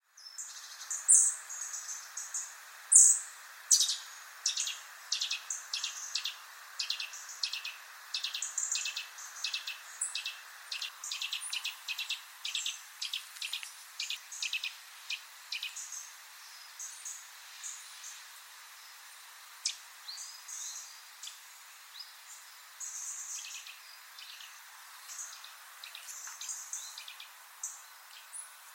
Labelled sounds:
Eurasian Nuthatch (Sitta europaea)
- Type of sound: alarm call
- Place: Dommeilplantsoen, near Genneper Parken, Eindhoven, Noord-Brabant, Netherlands
- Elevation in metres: 20
- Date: 2021-09-24 10:13